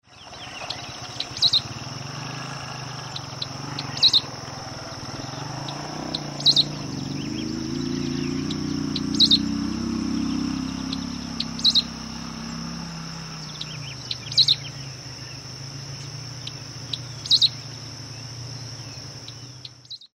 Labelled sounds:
Wedge-tailed Grass Finch (Emberizoides herbicola)
- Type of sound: song
- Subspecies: sphenurus
- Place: Reserva Natural Cauquitá, Colombia
- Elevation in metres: 1100
- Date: 2018-06-02 08:30